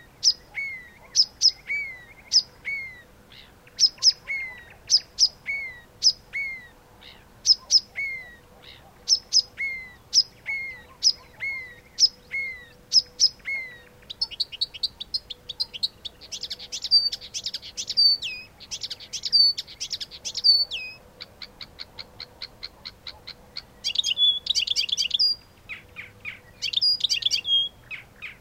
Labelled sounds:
Blyth's Reed Warbler (Acrocephalus dumetorum)
- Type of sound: song